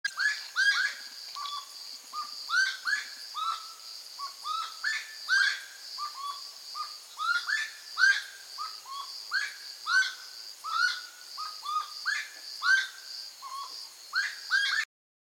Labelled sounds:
Slaty-breasted Wood Rail (Aramides saracura)
- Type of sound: song
- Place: Belo Oriente, Minas Gerais, Brazil
- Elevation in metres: 260
- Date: 2014-03-05 14:00